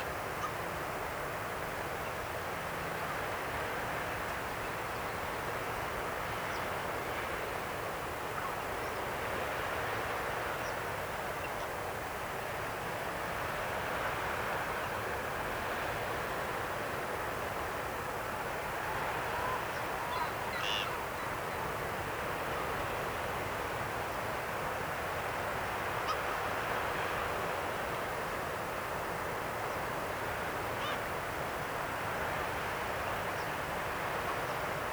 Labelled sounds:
Slender-billed Gull (Chroicocephalus genei)